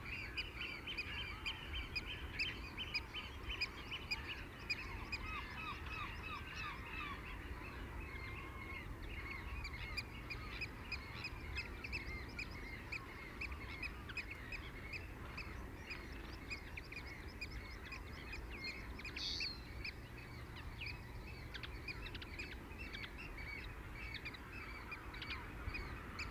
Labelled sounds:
Eurasian Oystercatcher (Haematopus ostralegus)
- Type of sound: call